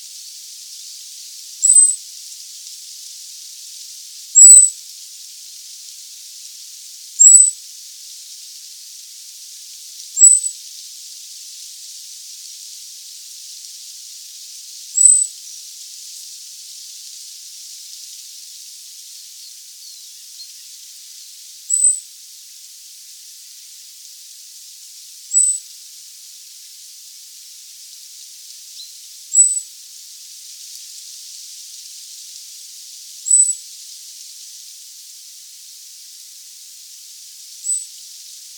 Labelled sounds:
Common Blackbird (Turdus merula)
- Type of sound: call